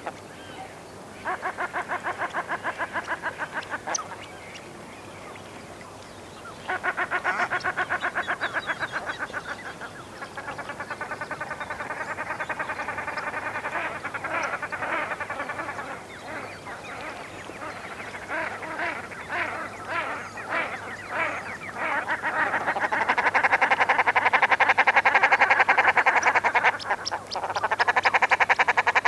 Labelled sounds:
Common Shelduck (Tadorna tadorna)
- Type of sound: call